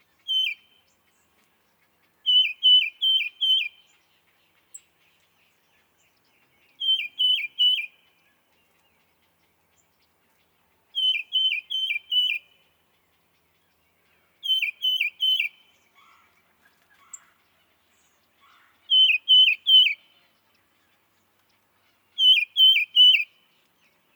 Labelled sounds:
Tufted Titmouse (Baeolophus bicolor)